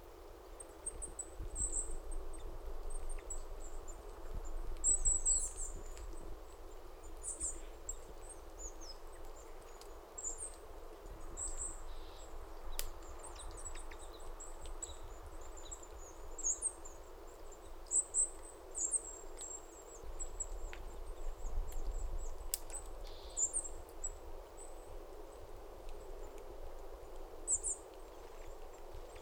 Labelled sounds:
Coal Tit (Periparus ater)
- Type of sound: call